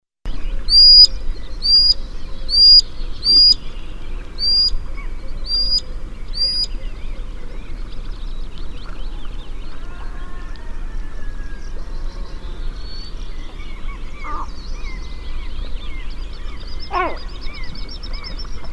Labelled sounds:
Common Sandpiper (Actitis hypoleucos)
- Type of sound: call, song
- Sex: female, male
- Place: Dervaig, Argyll and Bute, Scotland, United Kingdom
- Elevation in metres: 0
- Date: 2009-04-26 09:10